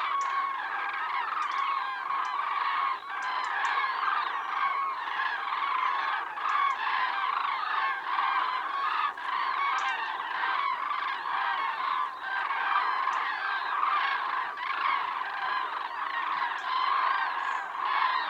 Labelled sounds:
Common Crane (Grus grus)
- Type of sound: call